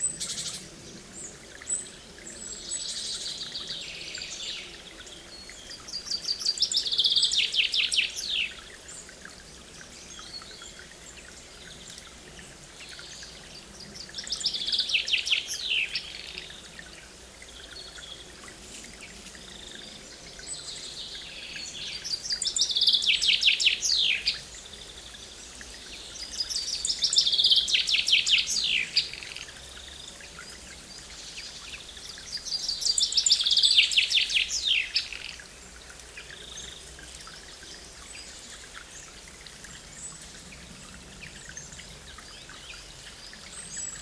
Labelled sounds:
Hawfinch (Coccothraustes coccothraustes)
- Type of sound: song